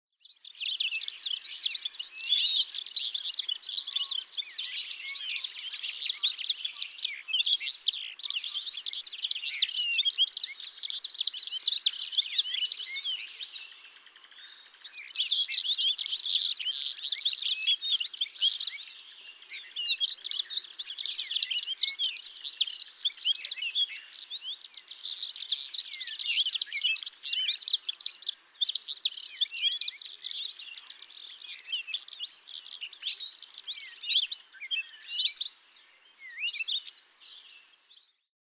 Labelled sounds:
Cape Canary (Serinus canicollis)
- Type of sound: song
- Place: Grootvaderbosch Nature reserve, Western Cape, South Africa
- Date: 2017-09-28 07:00